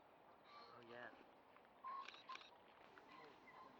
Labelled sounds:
Common Pheasant (Phasianus colchicus)
- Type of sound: call
- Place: MOD Bridleway, Otmoor RSPB, Oxfordshire, England, United Kingdom
- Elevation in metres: 60
- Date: 2021-04-01 10:00
- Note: Pheasant calling in fields at RSPB Otmoor - many present. Tascam DR-05x recorder